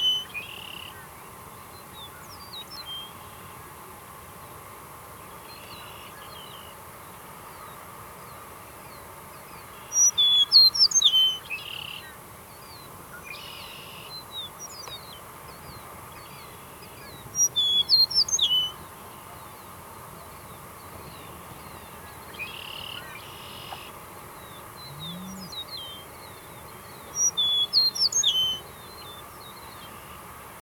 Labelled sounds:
Eastern Meadowlark (Sturnella magna)
- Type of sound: song